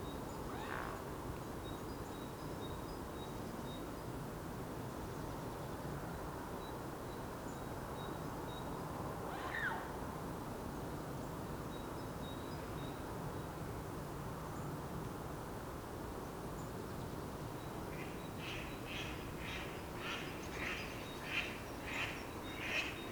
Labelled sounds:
Mute Swan (Cygnus olor)
- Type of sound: call
- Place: Baden-Württemberg (near Markgröningen), Stuttgart, Baden-Württemberg, Germany
- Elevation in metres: 190
- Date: 2017-01-27
- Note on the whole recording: A single Mute Swan swimming upstream, comes closer, calls every now and then